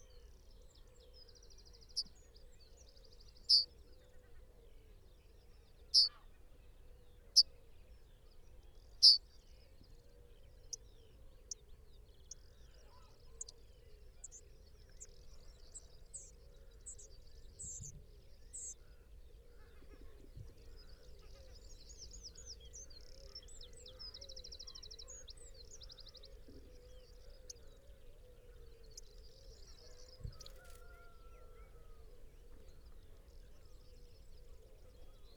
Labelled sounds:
Yellowhammer (Emberiza citrinella)